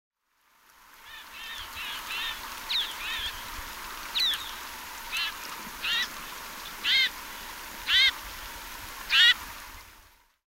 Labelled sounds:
White-winged Snowfinch (Montifringilla nivalis)
- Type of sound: flight call
- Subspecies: nivalis
- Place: Karwendelspitze, Mittenwald, Upper Bavaria, Bavaria, Germany
- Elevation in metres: 2300
- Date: 2013-04-17 10:00